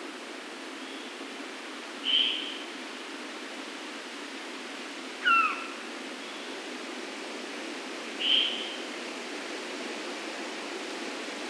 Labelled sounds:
Australian Owlet-nightjar (Aegotheles cristatus)
- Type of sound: call